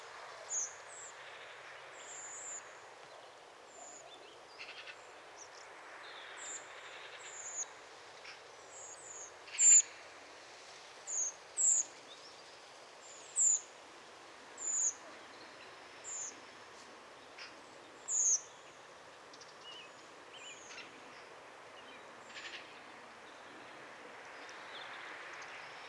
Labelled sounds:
Redwing (Turdus iliacus)
- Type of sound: flight call
- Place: Gif-sur-Yvette, Essonne, Île-de-France, France
- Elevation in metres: 70
- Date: 2021-01-07 08:00